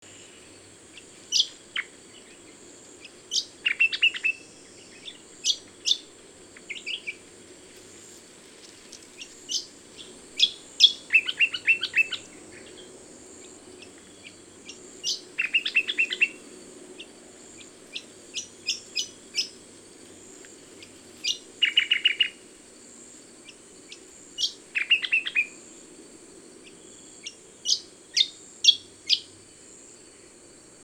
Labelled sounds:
Brown Honeyeater (Lichmera indistincta)
- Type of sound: song
- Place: Kingfisher Park Julatten, Atherton Tableland Qld, Australia
- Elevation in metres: 420
- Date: 2011-11-07 16:30